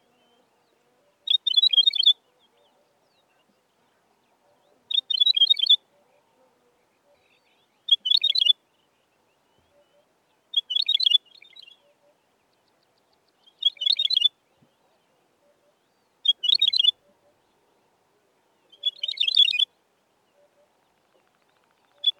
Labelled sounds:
Large-billed Lark (Galerida magnirostris)
- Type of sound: song